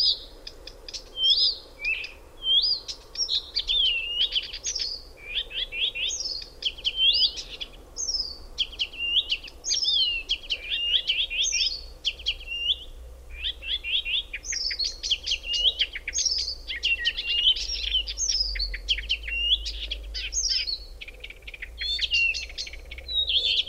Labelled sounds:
Blyth's Reed Warbler (Acrocephalus dumetorum)